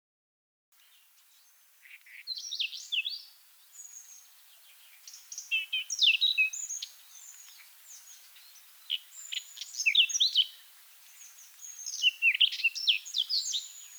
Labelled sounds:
Whinchat (Saxicola rubetra)
- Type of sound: song
- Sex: male
- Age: adult
- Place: Murnauer Moos, Ramsach W Ähndl, near Murnau am Staffelsee, Garmisch-Partenkirchen, Oberbayern, Bayern, Germany
- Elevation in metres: 600
- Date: 2018-06-15 09:05
- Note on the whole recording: sings high above on a bare twig of a big poplar. Beneath the Ramsach is babbling slightly. Weather soon very warm after rainy days before